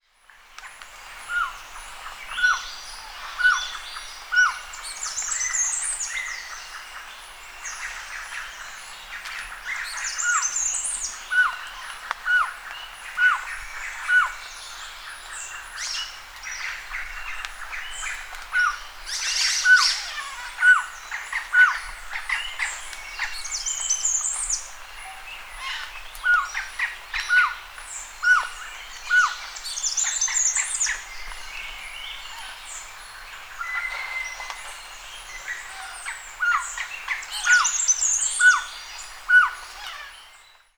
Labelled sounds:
Masked Trogon (Trogon personatus)
- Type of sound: song
- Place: Napo: 'Cabañas San Isidro', 1-2 km SW Cosanga, Ecuador
- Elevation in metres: 2100
- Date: 2024-03-09 06:39